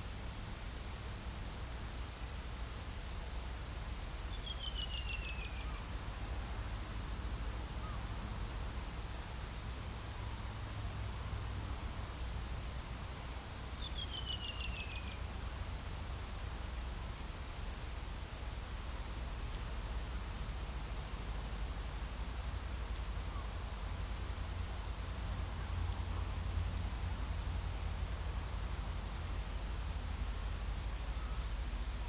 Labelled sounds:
Redwing (Turdus iliacus)